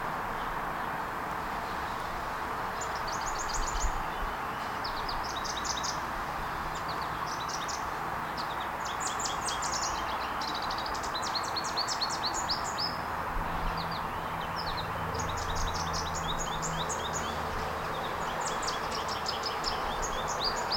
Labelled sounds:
American Goldfinch (Spinus tristis)